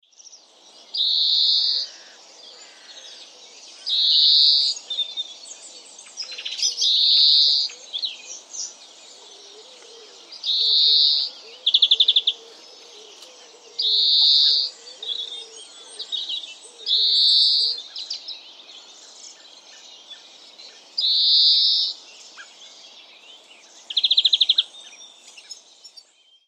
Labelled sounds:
European Greenfinch (Chloris chloris)
- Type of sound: call, song
- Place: As Raposeiras, San Cristobo de Lema, Carballo, Galicia, Spain
- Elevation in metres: 20
- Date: 2022-05-16 09:00
- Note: Slow wheezes and trills